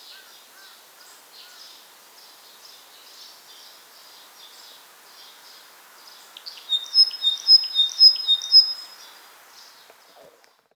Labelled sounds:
Forest Wagtail (Dendronanthus indicus)
- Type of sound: song